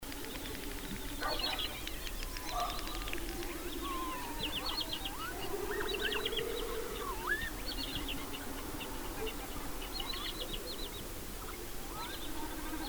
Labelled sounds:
Great Snipe (Gallinago media)
- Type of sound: song
- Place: Biebrza river, Poland
- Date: 2010-04-25 23:00